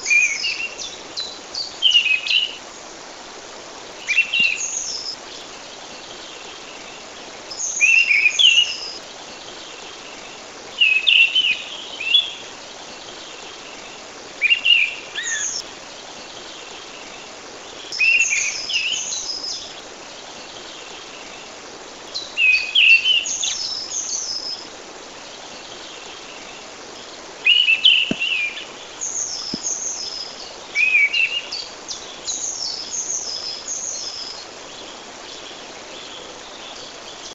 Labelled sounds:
Mistle Thrush (Turdus viscivorus)
- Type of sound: song